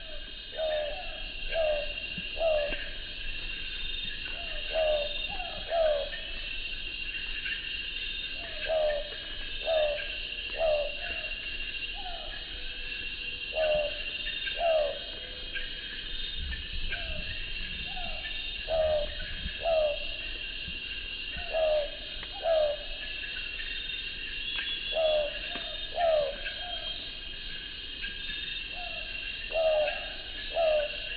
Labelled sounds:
Papuan Boobook (Ninox theomacha)
- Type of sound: song
- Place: Kota Waisai, Kabupaten Raja Ampat, Papua Barat, Indonesia
- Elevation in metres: 30
- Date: 2017-09-05 05:00